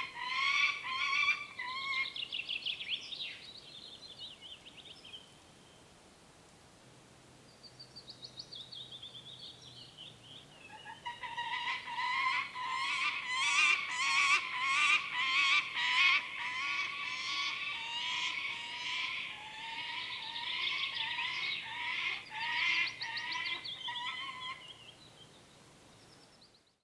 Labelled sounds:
Peregrine Falcon (Falco peregrinus)
- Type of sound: call